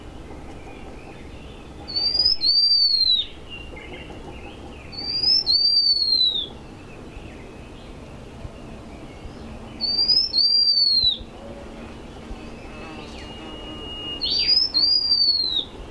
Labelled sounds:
Blue-winged Minla (Actinodura cyanouroptera)
- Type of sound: song
- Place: Ng Tung Chai, Tai Po, Hong Kong, China
- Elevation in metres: 340
- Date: 2017-05-02 11:30